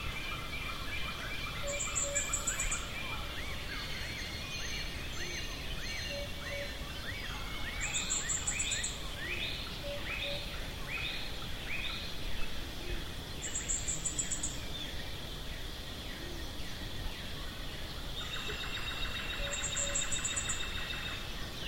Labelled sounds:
Sunda Cuckoo (Cuculus lepidus)
- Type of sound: call
- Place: Ranamese lake flores, Indonesia
- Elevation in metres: 1300
- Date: 2015-10-05 09:00